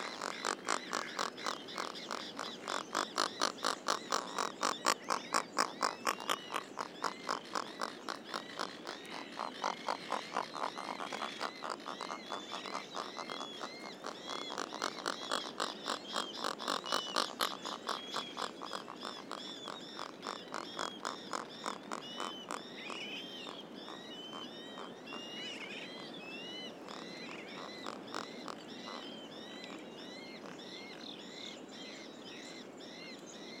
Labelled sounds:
Brown Noddy (Anous stolidus)
- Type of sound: call